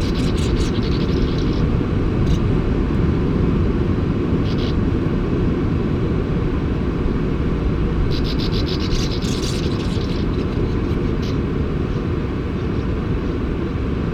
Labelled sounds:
Sand Martin (Riparia riparia)